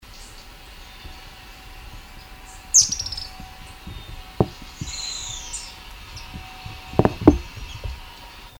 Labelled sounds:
Cinnamon Flycatcher (Pyrrhomyias cinnamomeus)
- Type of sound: song
- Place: Parque Natural Tatama, Colombia
- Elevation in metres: 2200
- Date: 2013-03-27 11:00